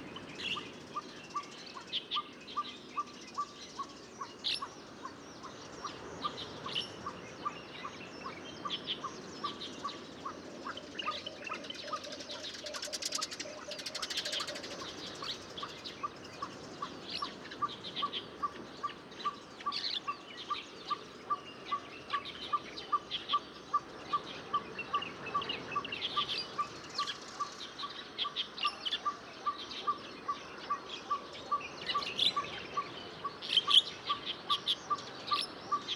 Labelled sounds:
White-breasted Waterhen (Amaurornis phoenicurus)
- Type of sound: call